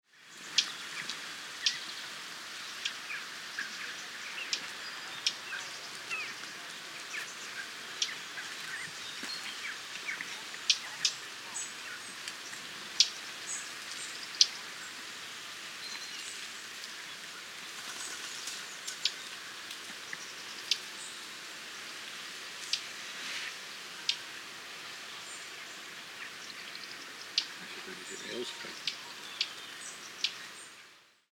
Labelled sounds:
Dusky Warbler (Phylloscopus fuscatus)
- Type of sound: call
- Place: Callantsoog, Schagen, Noord-Holland, Netherlands
- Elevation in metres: 0
- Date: 2021-11-11 13:00